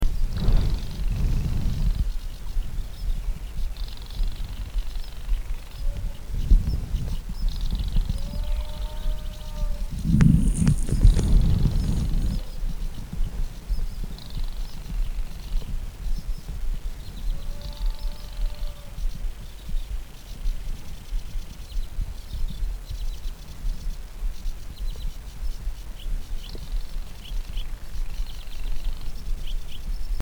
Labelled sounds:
Baillon's Crake (Zapornia pusilla)
- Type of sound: song
- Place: Husebymaden, Småland, Sweden
- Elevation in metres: 140
- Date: 1999-06-19 00:30